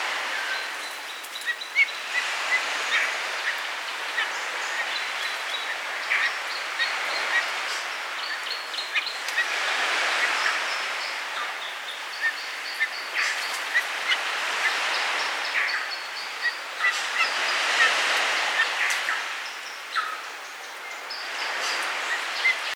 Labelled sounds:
Tui (Prosthemadera novaeseelandiae)